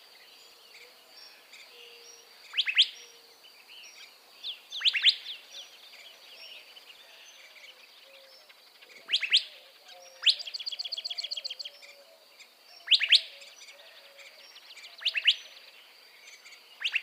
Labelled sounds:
Curve-billed Thrasher (Toxostoma curvirostre)